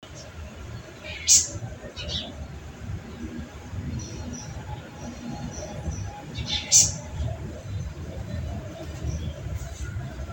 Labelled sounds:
House Sparrow (Passer domesticus)
- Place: Los Esteros (near Manta), Manta, Manabí, Ecuador
- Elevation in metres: 20
- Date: 2022-08-17 08:28